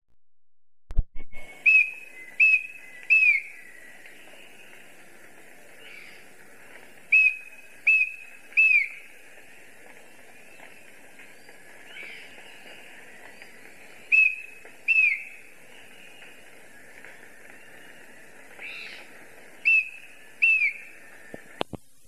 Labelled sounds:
Chestnut-backed Antbird (Poliocrania exsul)
- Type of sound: song
- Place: Pipeline road - begin, Panama
- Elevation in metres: 70
- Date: 2010-03-10 08:00